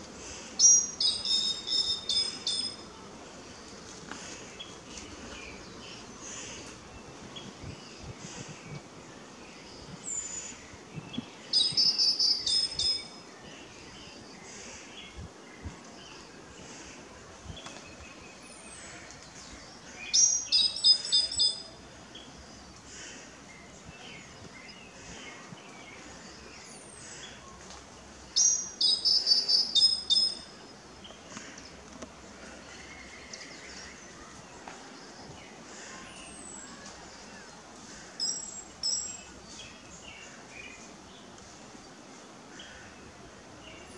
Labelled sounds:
Blacksmith Thrush (Turdus subalaris)
- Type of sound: song
- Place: Minas, Lavalleja, Uruguay
- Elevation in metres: -5260
- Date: 2017-11-15 18:00